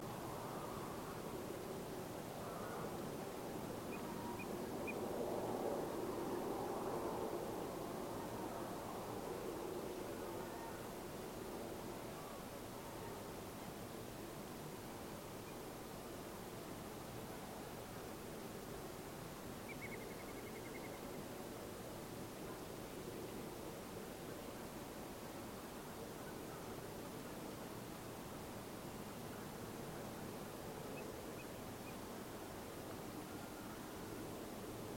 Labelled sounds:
Little Grebe (Tachybaptus ruficollis)
- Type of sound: call, nocturnal flight call
- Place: Driel, Overbetuwe, Gelderland, Netherlands
- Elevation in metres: 10
- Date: 2017-03-13 01:15